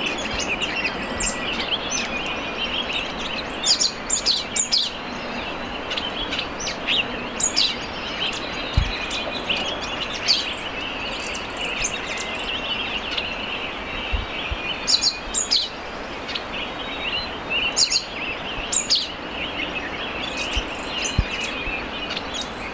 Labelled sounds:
Greyish-crowned Leafbird (Chloropsis lazulina)
- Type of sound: song